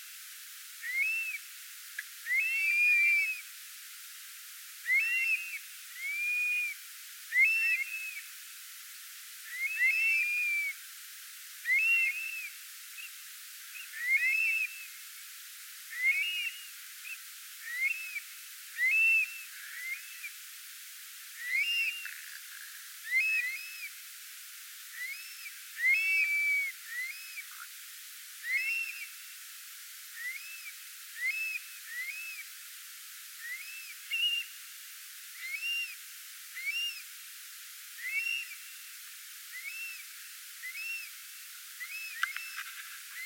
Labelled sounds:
Eurasian Stone-curlew (Burhinus oedicnemus)
- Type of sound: call